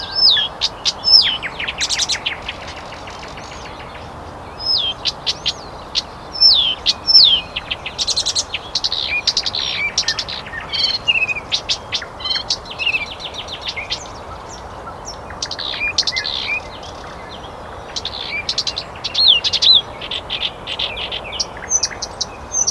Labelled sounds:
Blyth's Reed Warbler (Acrocephalus dumetorum)
- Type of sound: song